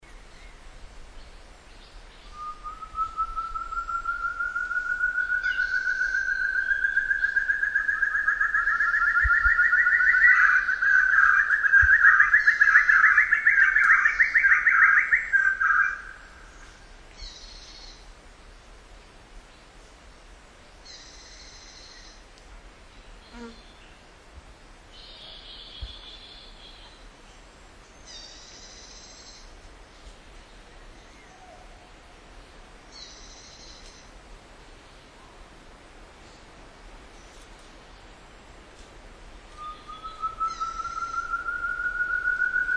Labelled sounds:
Ferruginous Partridge (Caloperdix oculeus)
- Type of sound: Song
- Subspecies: oculeus
- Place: Kaeng Krachan National Park, Thailand
- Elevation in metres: 330
- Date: 2009-12-22 10:40
- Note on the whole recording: 2 birds calling at the same time